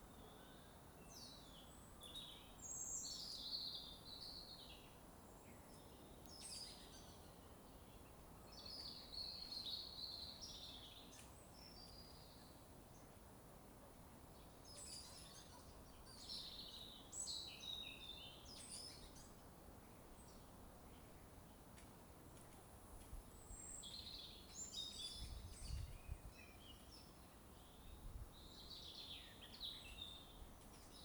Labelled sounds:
European Robin (Erithacus rubecula)
- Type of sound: song